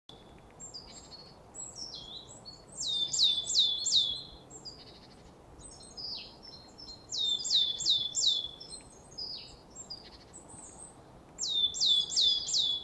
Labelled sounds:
Willow Tit (Poecile montanus)
- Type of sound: song
- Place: Dahme-Spreewald (near Heidesee), Brandenburg, Germany
- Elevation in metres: 50
- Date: 2015-02-13 08:55